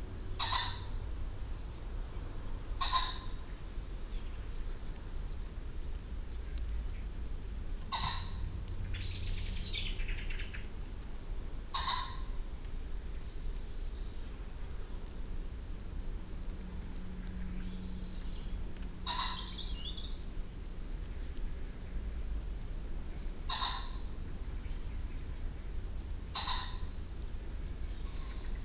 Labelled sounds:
European Robin (Erithacus rubecula)
- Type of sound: song